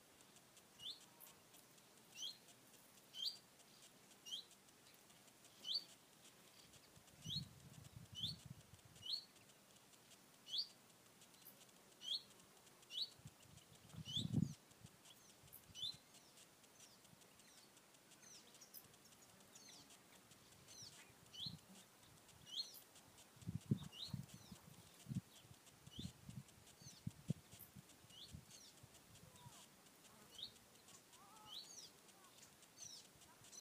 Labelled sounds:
Willow Warbler (Phylloscopus trochilus)
- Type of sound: call